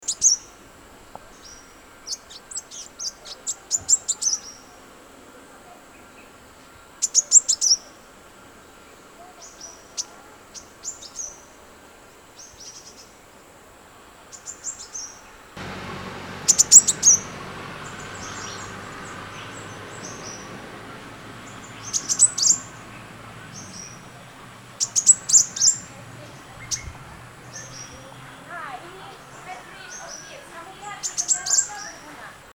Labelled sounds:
Crimson Sunbird (Aethopyga siparaja)
- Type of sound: call
- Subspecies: siparaja
- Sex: male
- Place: Rainforest Discovery Center, Sepilok, Sabah, Borneo, Malaysia
- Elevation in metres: 30
- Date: 2009-10-14 09:45
- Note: Male foraging in low flowers at edge of the botanic garden. Same bird as in XC96672, two cuts spliced together